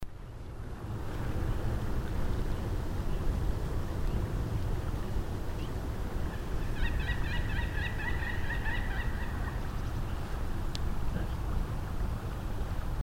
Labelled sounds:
Pileated Woodpecker (Dryocopus pileatus)
- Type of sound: call
- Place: Maclay Flats, Missoula County, Montana, United States
- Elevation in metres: 950
- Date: 2016-03-05 12:32